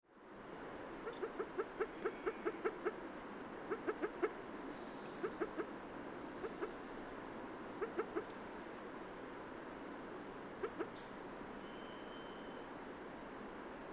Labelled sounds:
Spruce Grouse (Canachites canadensis)
- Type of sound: alarm call
- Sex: female
- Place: Kenai NP, Alaska, United States
- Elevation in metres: 1500
- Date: 2017-06-18 07:41
- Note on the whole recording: Female with chicks